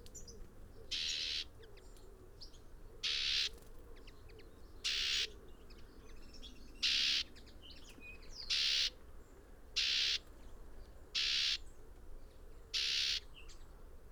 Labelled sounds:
Common Whitethroat (Curruca communis)
- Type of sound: call